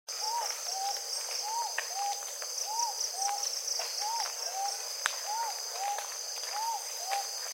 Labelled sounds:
Andaman Cuckoo-Dove (Macropygia rufipennis)
- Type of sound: song
- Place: Chidiya Tapu, South Andaman, Andaman and Nicobar Islands, India
- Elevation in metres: 60
- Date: 2019-05-02 10:00